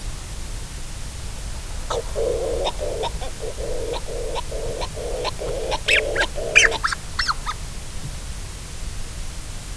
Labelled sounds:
Hawaiian Petrel (Pterodroma sandwichensis)
- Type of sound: Call
- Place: Haleakala Crater Rim, United States
- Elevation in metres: 3300
- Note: Recorded on Maui at Haleakala